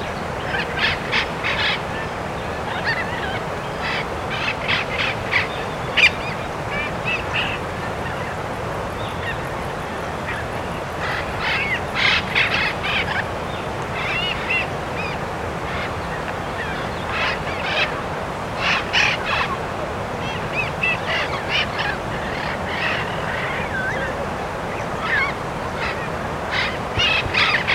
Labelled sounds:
Yellow-eared Parrot (Ognorhynchus icterotis)
- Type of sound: call